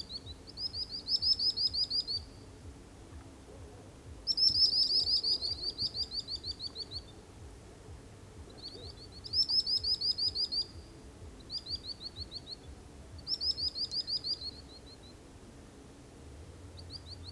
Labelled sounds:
Common Sandpiper (Actitis hypoleucos)
- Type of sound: call